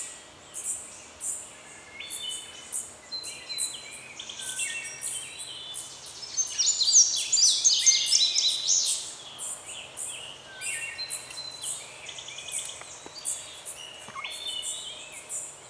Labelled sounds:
Indigo Bunting (Passerina cyanea)
- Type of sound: song